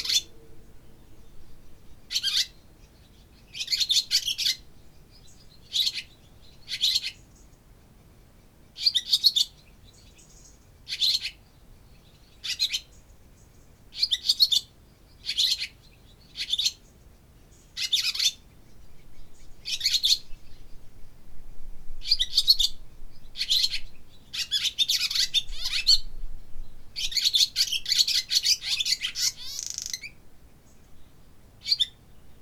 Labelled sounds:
Barn Swallow (Hirundo rustica)
- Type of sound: call